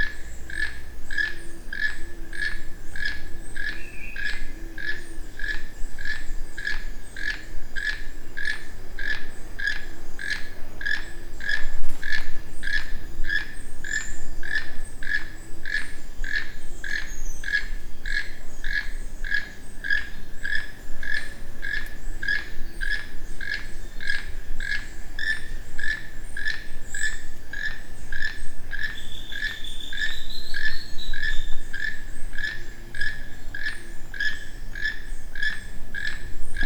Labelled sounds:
Keel-billed Toucan (Ramphastos sulfuratus)
- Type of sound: song